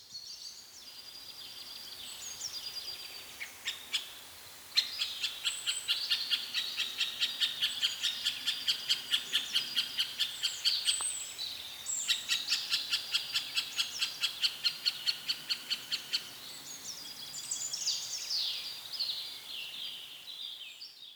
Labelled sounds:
Middle Spotted Woodpecker (Dendrocoptes medius)
- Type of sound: call
- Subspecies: medius
- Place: Satigny, Genève, Switzerland
- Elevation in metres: 460
- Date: 2014-03-18 13:00